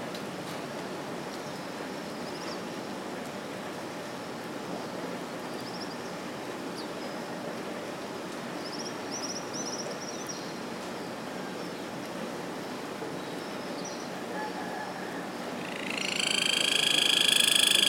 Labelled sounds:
Golden-olive Woodpecker (Colaptes rubiginosus)
- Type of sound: song